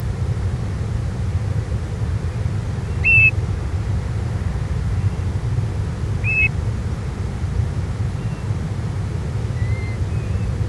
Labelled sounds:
European Golden Plover (Pluvialis apricaria)
- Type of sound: nocturnal flight call
- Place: Tory Island, County Donegal, County Donegal, Ireland
- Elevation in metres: 10
- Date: 2021-09-09 03:30